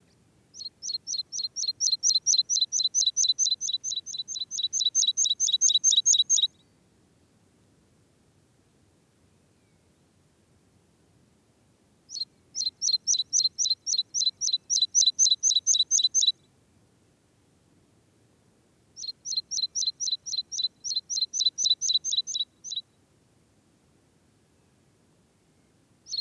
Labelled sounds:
Meadow Pipit (Anthus pratensis)
- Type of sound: song
- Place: near Allenheads, Northumberland, England, United Kingdom
- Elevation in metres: 460
- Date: 1990-05-20 08:00
- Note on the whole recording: from ground